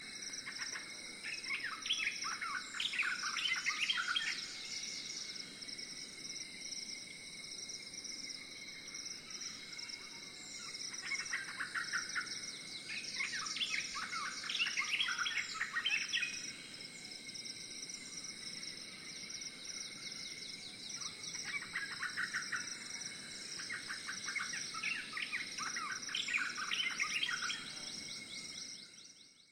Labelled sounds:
Little Greenbul (Eurillas virens)
- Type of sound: song
- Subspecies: virens
- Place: Nyonié, Estuaire, Gabon
- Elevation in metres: 70
- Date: 2019-08-30 06:30